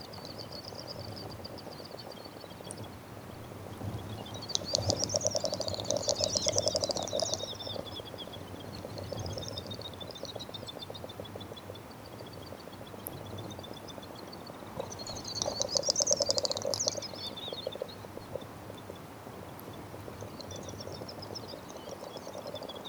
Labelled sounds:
Great Snipe (Gallinago media)
- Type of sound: song